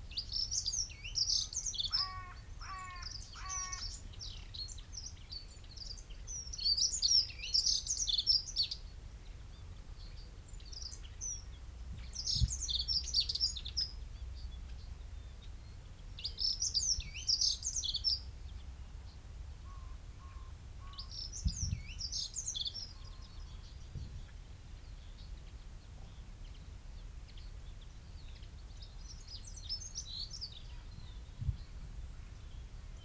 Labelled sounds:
Dunnock (Prunella modularis)
- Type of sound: song